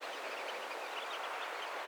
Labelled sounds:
Sanderling (Calidris alba)
- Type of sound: call
- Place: Nordfriesland (near List), Schleswig-Holstein, Germany
- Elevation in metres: 0
- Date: 2021-10-09 18:00